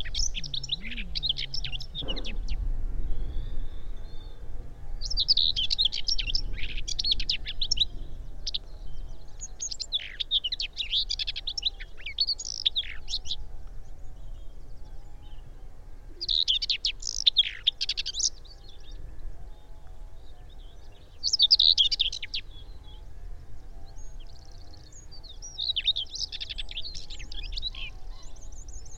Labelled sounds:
Common Whitethroat (Curruca communis)